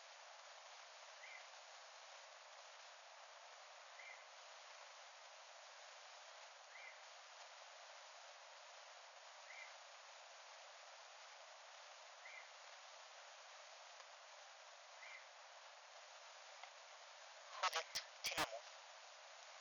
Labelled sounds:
Hooded Tinamou (Nothocercus nigrocapillus)
- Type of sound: song